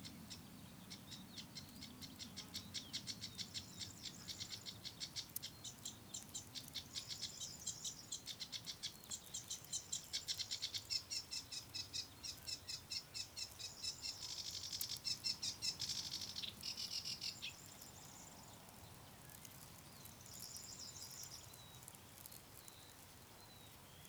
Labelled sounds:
Sedge Warbler (Acrocephalus schoenobaenus)